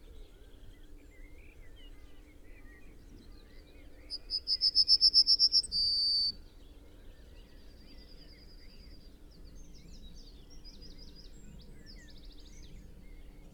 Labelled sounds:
Yellowhammer (Emberiza citrinella)
- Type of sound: song